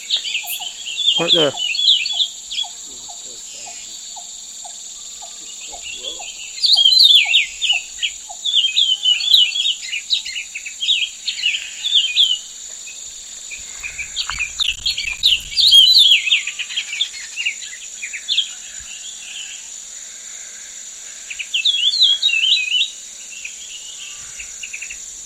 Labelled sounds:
Puff-backed Bulbul (Euptilotus eutilotus)
- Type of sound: song